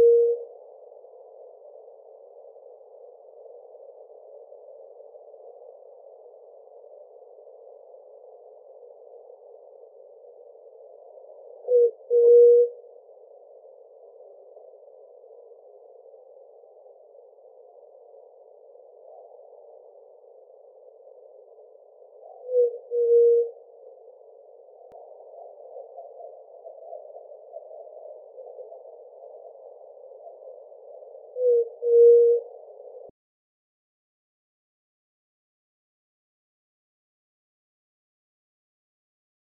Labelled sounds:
White-tipped Dove (Leptotila verreauxi)
- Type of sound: song